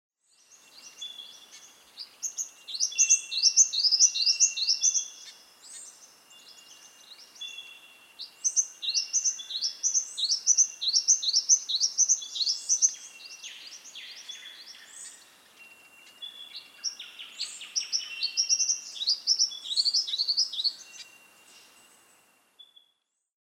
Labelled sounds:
Brown Gerygone (Gerygone mouki)
- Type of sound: call, song
- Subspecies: richmondi
- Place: Tanja, Bega Valley Shire Council, New South Wales, Australia
- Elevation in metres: 20
- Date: 2020-07-08 08:30